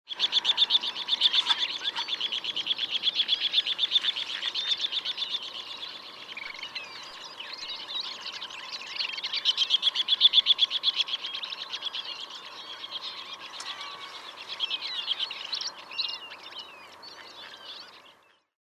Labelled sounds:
Rufous-banded Miner (Geositta rufipennis)
- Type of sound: song
- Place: El Yeso road (lower part), Región Metropolitana, Chile
- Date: 2018-11-29 13:00